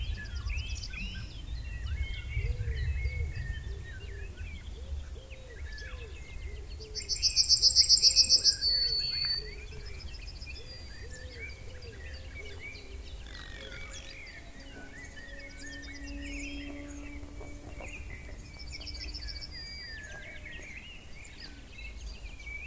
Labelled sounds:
Yellowhammer (Emberiza citrinella)
- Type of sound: evening song